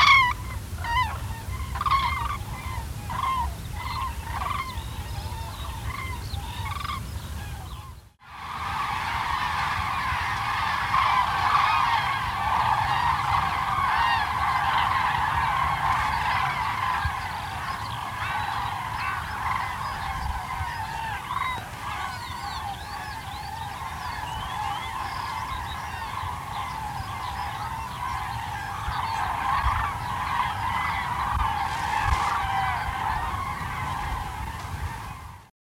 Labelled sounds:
Common Crane (Grus grus)
- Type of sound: call